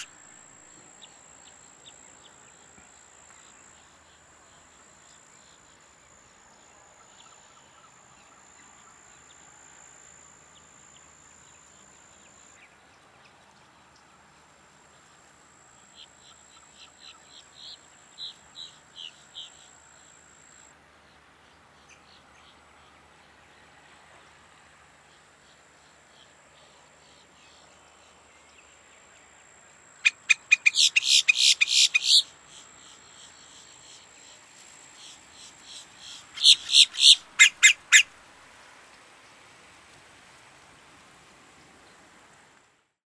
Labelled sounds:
Boat-tailed Grackle (Quiscalus major)
- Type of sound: song